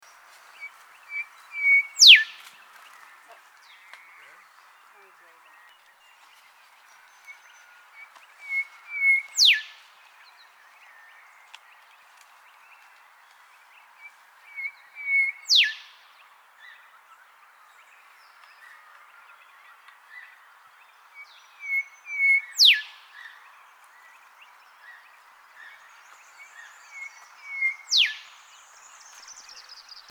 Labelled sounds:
Australian Golden Whistler (Pachycephala pectoralis)
- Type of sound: song
- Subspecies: glaucura
- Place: South Bruny Island, TAS, Australia
- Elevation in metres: 10
- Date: 2015-11-01 06:38